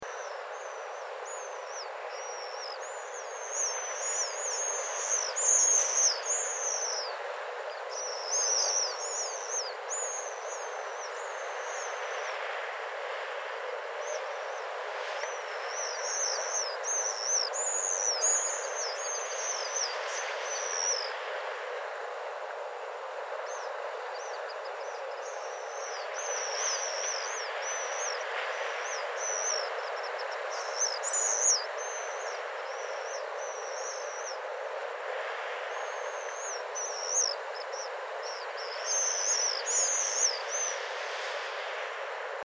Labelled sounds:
Plain Swift (Apus unicolor)
- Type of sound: call
- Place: Molhe da Pontinha, Funchal, Madeira, Portugal
- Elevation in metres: 0
- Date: 2009-07-31 21:06
- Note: Rec on the pier in the harbour of Funchal. Calls seem very different from A. apus